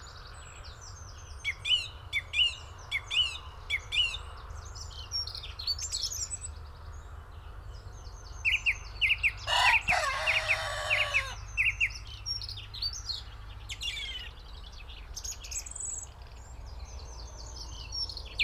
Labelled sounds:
Song Thrush (Turdus philomelos)
- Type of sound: song